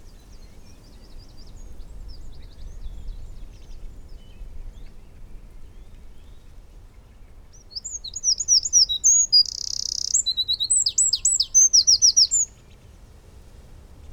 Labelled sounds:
Eurasian Wren (Troglodytes troglodytes)